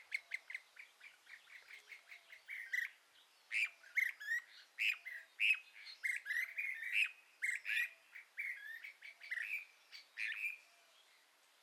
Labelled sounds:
Brown-crested Flycatcher (Myiarchus tyrannulus)
- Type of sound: call